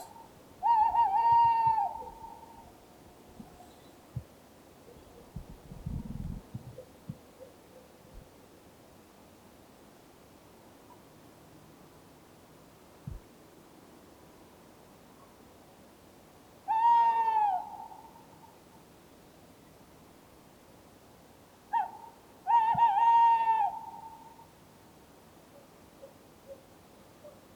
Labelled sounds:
Tawny Owl (Strix aluco)
- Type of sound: song
- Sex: male
- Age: adult
- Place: Gmina Łabowa (near Łosie), nowosądecki, Lesser Poland Voivodeship, Poland
- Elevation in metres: 750
- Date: 2022-03-13 21:30